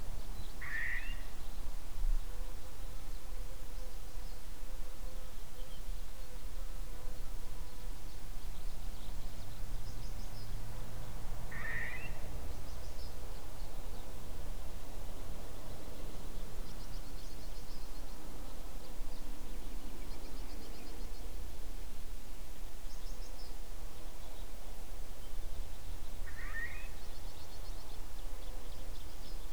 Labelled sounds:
Barbary Partridge (Alectoris barbara)
- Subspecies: koenigi
- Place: Isla de la Palma (near Hoya Grande), Santa Cruz de Tenerife, Canarias, Spain
- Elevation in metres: 1919
- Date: 2023-04-24 07:45